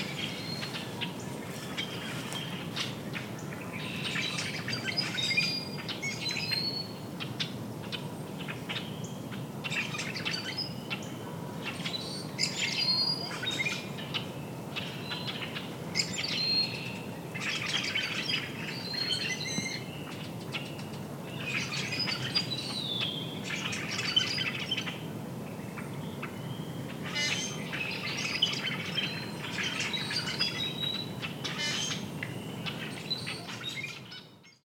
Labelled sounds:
Rusty Blackbird (Euphagus carolinus)